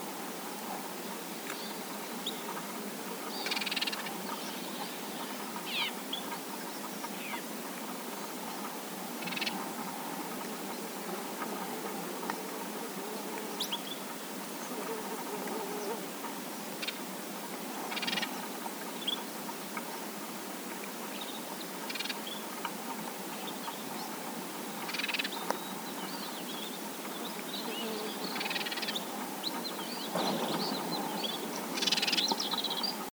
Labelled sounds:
White-winged Snowfinch (Montifringilla nivalis)
- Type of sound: call